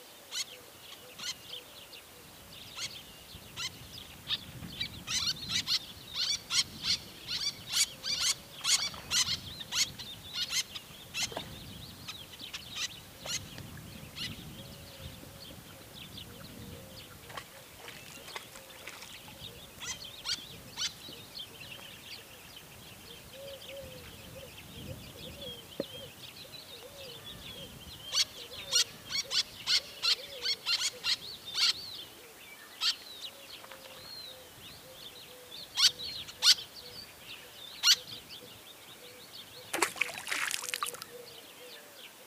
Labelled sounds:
Little Tern (Sternula albifrons)
- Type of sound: flight call, splash
- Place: Campiña Sur (near Llera), Badajoz, Extremadura, Spain
- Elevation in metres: 380
- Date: 2020-05-29 11:30